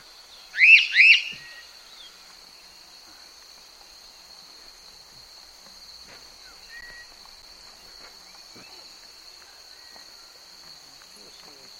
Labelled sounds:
Piping Crow (Corvus typicus)